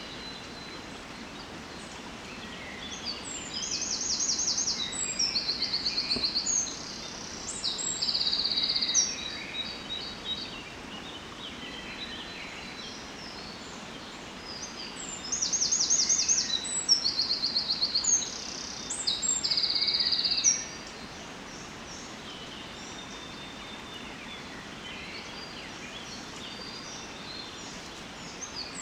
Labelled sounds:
Eurasian Wren (Troglodytes troglodytes)
- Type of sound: song